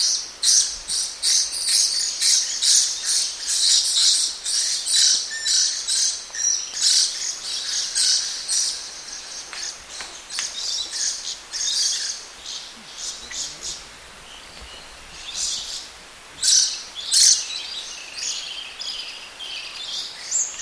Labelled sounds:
Olive-headed Lorikeet (Trichoglossus euteles)
- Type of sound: call